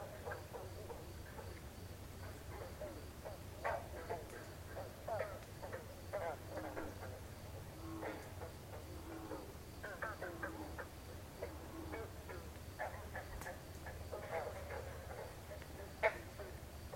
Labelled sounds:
Bronze Frog (Aquarana clamitans)
- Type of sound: advertisement call